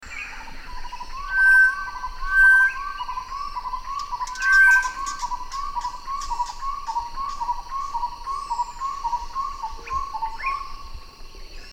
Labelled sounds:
Black-collared Barbet (Lybius torquatus)
- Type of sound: song
- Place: Dzalamyama - s of lodge nr dambo, Central Region, Malawi
- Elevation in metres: 1200
- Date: 2015-11-27 07:04